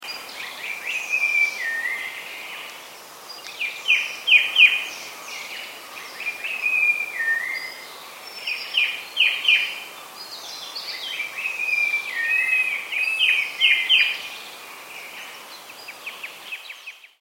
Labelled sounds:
Spectacled Barwing (Actinodura ramsayi)
- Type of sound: song
- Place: Doi Chiang Dao, near summit, Thailand
- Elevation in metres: 1500
- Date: 2012-01-30
- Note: Didn't see the bird (untill later) so didn't know what it was at first. Strange song!